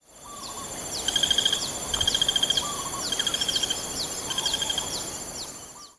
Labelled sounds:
Common Flameback (Dinopium javanense)
- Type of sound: flight call
- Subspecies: javanense
- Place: Sumatra, Kabupaten Pelalawan, Riau, Indonesia
- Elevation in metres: 10
- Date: 2019-06-02 07:30